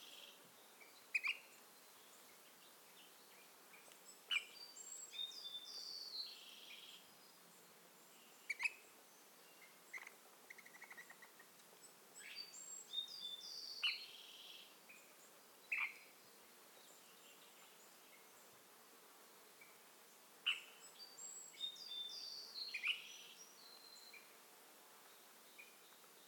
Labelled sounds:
Ash-throated Flycatcher (Myiarchus cinerascens)
- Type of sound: call